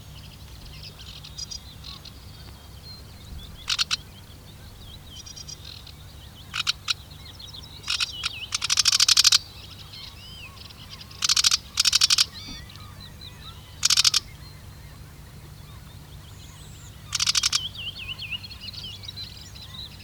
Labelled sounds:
Sedge Warbler (Acrocephalus schoenobaenus)